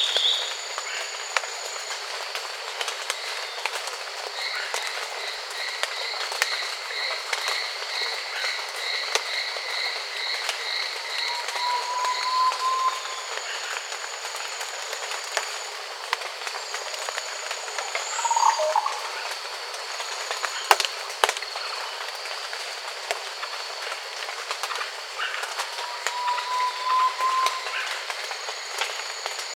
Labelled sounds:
White-throated Tinamou (Tinamus guttatus)
- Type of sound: song